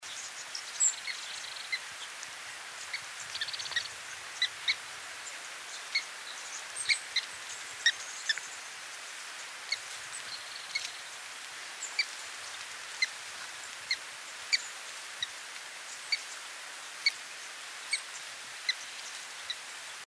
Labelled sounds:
Des Murs's Wiretail (Sylviorthorhynchus desmurii)
- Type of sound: call
- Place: Laguna Rosada, Parque Nacional Lanín, San Martín de Los Andes, Neuquén, Argentina
- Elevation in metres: 970
- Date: 2018-07-19 17:41